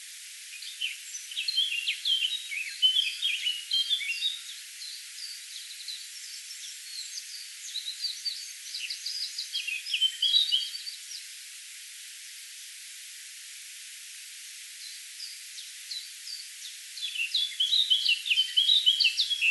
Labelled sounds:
Eurasian Blackcap (Sylvia atricapilla)
- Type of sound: song